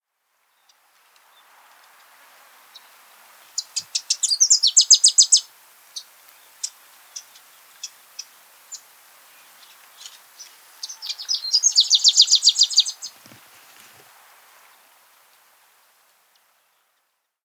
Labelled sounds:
Variable Sunbird (Cinnyris venustus)
- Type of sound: song
- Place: Caio, Cacheu, Guinea-Bissau
- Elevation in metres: 0
- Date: 2020-01-17 16:32